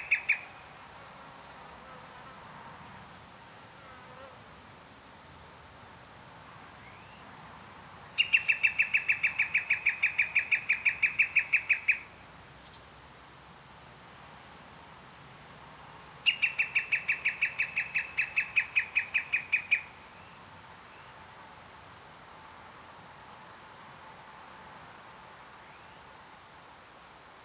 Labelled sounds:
Iberian Green Woodpecker (Picus sharpei)